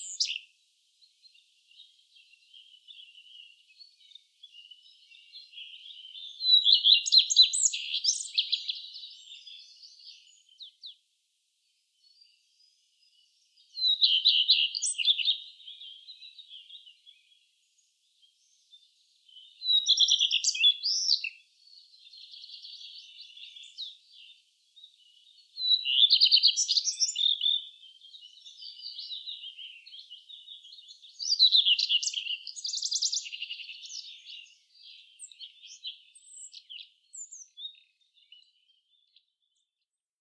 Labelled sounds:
Common Redstart (Phoenicurus phoenicurus)
- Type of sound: song